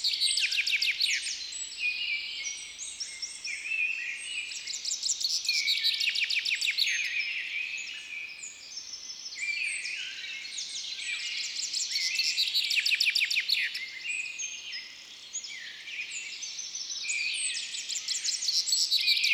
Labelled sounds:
Common Chaffinch (Fringilla coelebs)
- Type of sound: song